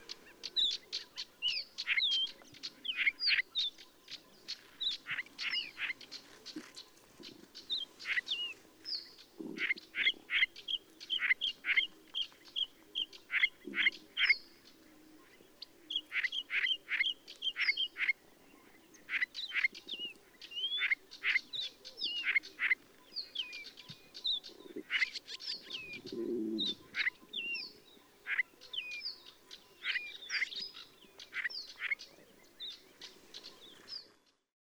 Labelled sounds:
Dambo Cisticola (Cisticola dambo)